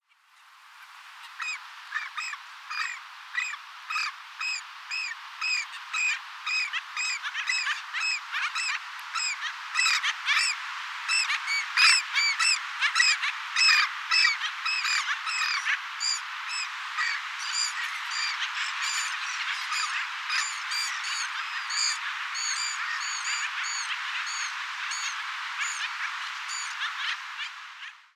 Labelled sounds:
Andean Gull (Chroicocephalus serranus)
- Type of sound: call
- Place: Playa Las Machas, Arica, Región de Arica y Parinacota, Chile
- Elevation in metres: 10
- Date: 2019-08-04 16:00